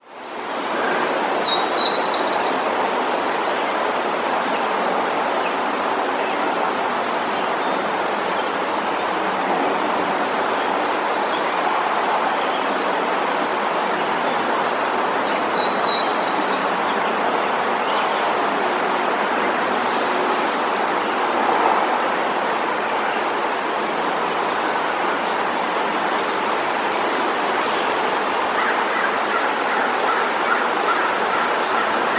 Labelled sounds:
Black-throated Blue Warbler (Setophaga caerulescens)
- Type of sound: song
- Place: East Norriton Township (near Norristown), Montgomery County, Pennsylvania, United States
- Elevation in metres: 50
- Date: 2016-05-16 12:30
- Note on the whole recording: Cerulean Warbler-esque song